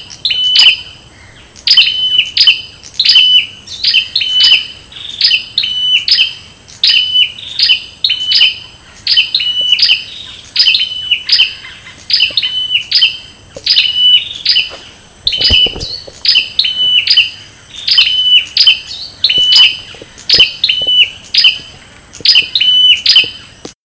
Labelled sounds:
Ashy Tailorbird (Orthotomus ruficeps)